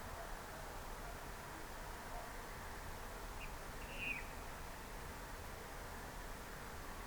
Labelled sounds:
Water Rail (Rallus aquaticus)
- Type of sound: nocturnal flight call
- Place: Minnertsga, Waadhoeke, Friesland, Netherlands
- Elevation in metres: 0
- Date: 2022-06-11 01:30